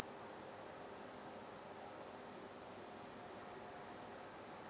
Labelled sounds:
Goldcrest (Regulus regulus)
- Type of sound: call, flight call, nocturnal flight call
- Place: Résidence Bichat (near Châlons-en-Champagne), Marne, Grand Est, France
- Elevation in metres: 90
- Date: 2023-11-25 07:00